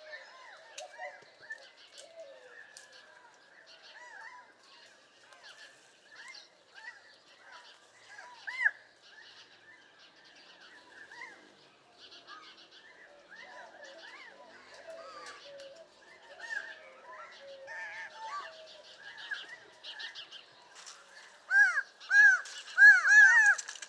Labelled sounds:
Sinaloa Crow (Corvus sinaloae)
- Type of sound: call